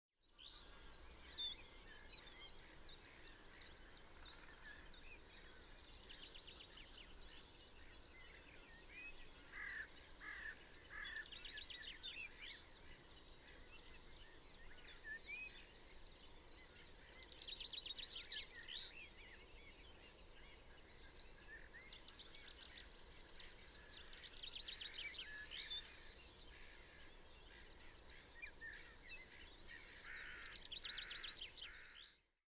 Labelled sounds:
Common Reed Bunting (Emberiza schoeniclus)
- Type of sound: call
- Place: Zonhoven, Limburg, Vlaanderen, Belgium
- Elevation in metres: 40
- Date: 2021-03-30 08:00